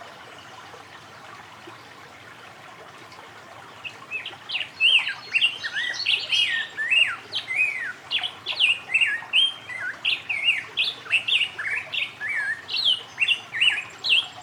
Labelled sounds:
Black-headed Grosbeak (Pheucticus melanocephalus)
- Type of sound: song